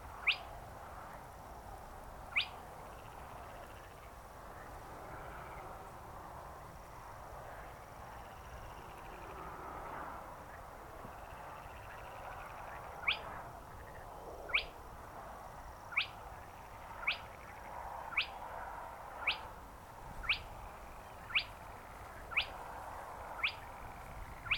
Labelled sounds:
Spotted Crake (Porzana porzana)
- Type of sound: song